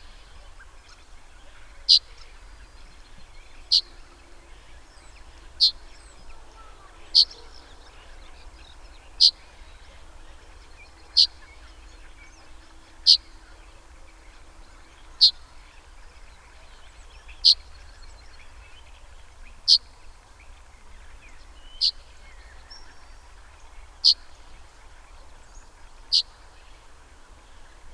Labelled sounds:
Yellowhammer (Emberiza citrinella)
- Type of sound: call